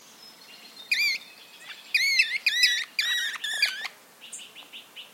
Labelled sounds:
Nutting's Flycatcher (Myiarchus nuttingi)
- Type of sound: call
- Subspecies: inquietus
- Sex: female, male
- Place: Bill Williams River NWR, Arizona, United States
- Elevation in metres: 150
- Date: 2013-04-21 07:20
- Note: Documentation of family group for first U.S. breeding record, same birds as XC131081. Interaction calls from pair as they fly into the top of the tree where the fledglings are perched